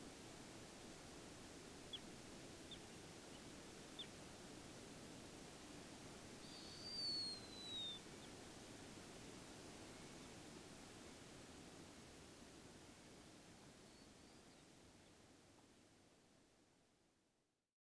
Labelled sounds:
Snowy Owl (Bubo scandiacus)